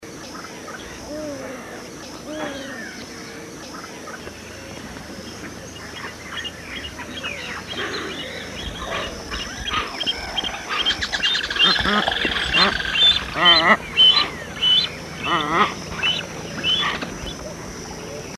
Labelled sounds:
Orinoco Goose (Neochen jubata)
- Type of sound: call, flight call
- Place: Barreira do Campo, Rio Araguaia, Santana do Araguaia, Pará, Brazil
- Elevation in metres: 160
- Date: 2004-04-28 6:58
- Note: DCB 470-13v, flight calls by pair